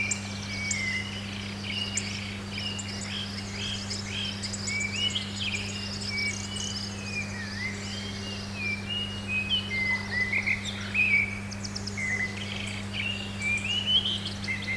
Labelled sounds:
White-throated Rock Thrush (Monticola gularis)
- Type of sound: song